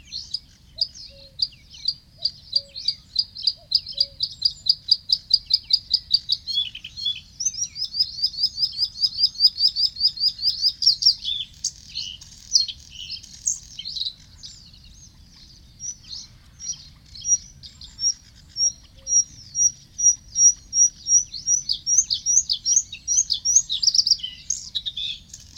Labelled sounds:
Bluethroat (Luscinia svecica)
- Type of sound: song